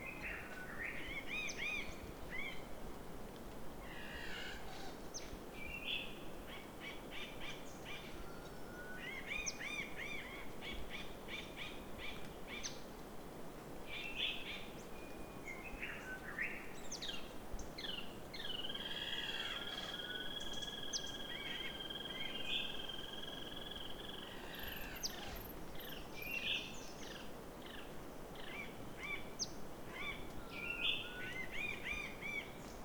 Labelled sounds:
Northern Mountain Cacique (Cacicus leucoramphus)